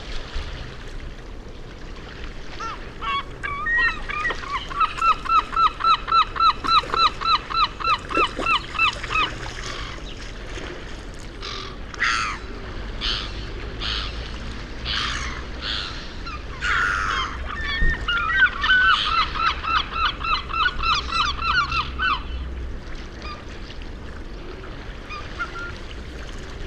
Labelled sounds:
European Herring Gull (Larus argentatus)
- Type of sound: call
- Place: Cobh, Cork, County Cork, Ireland
- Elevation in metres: 0
- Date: 2020-12-31 07:00